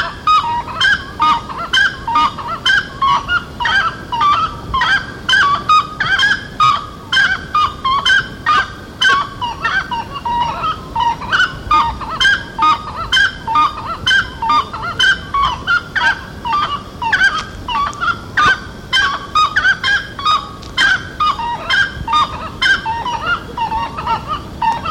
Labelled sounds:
Grey-cowled Wood Rail (Aramides cajaneus)